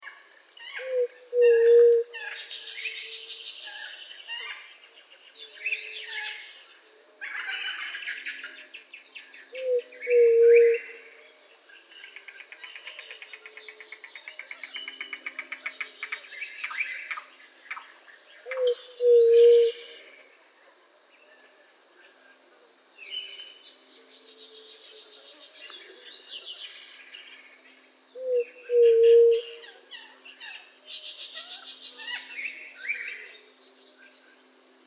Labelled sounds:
White-tipped Dove (Leptotila verreauxi)
- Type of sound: song
- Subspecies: angelica
- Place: Las Cabras, Álamos, Sonora, Mexico
- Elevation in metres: 300
- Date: 2019-07-24 08:06
- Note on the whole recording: one singing, and then another flew in, and both flew off together; a.k.a. L. v. santiago